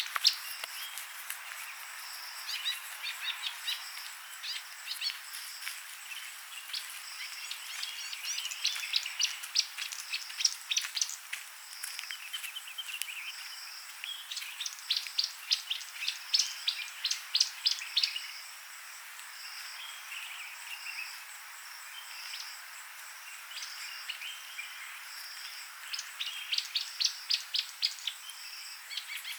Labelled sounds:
Grey-backed Camaroptera (Camaroptera brevicaudata)
- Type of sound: call
- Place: Shai Hills Resource Reserve, Ghana
- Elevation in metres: 80
- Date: 2018-04-24 06:00